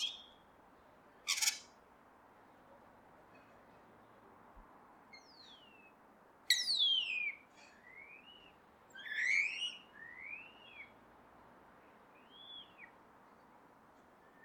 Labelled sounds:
Common Starling (Sturnus vulgaris)
- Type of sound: song